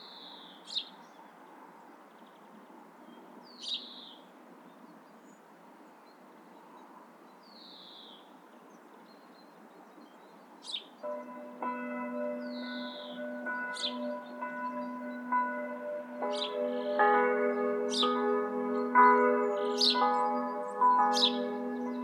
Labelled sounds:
House Sparrow (Passer domesticus)
- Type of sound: call